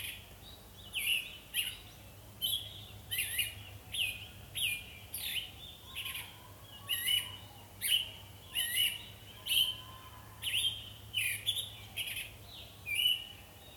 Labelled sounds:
Austral Thrush (Turdus falcklandii)
- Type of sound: song